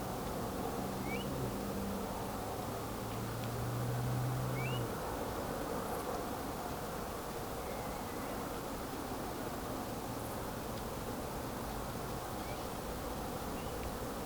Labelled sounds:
Eurasian Stone-curlew (Burhinus oedicnemus)